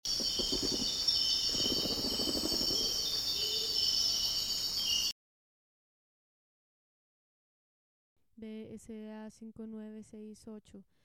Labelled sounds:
Blue-throated Piping Guan (Pipile cumanensis)
- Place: PNN Chiribiquete, cunaré- Amú, Colombia
- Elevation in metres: 350
- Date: 2001-01-02